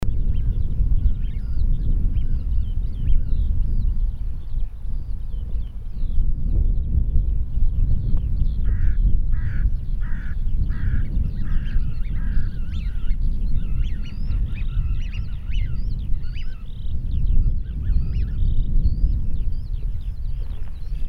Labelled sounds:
Eurasian Wigeon (Mareca penelope)
- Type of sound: flight call
- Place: Gmina Dobre Miasto (near Knopin), olsztyński, Warmińsko-Mazurskie, Poland
- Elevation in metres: 90
- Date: 2021-04-10 10:00